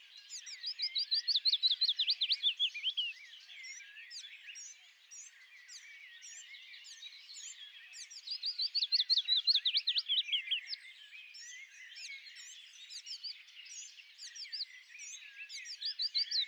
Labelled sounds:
Willow Warbler (Phylloscopus trochilus)
- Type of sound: song